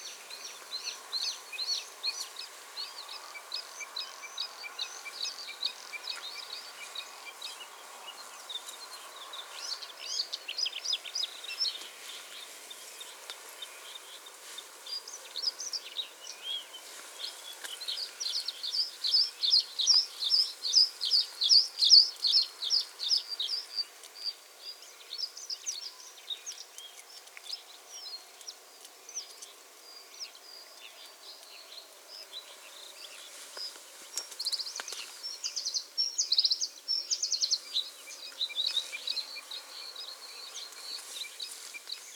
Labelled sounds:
Bluethroat (Luscinia svecica)
- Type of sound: song